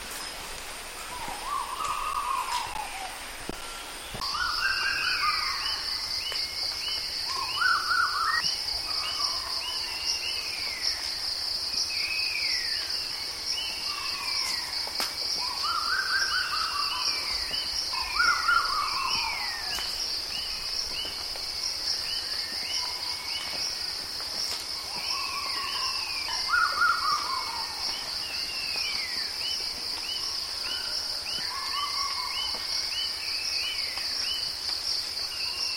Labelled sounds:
Black-billed Koel (Eudynamys melanorhynchus)
- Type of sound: call
- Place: Tambun, West Dumoga, North Sulawesi, Indonesia
- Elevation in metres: 160
- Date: 2014-09-15 05:30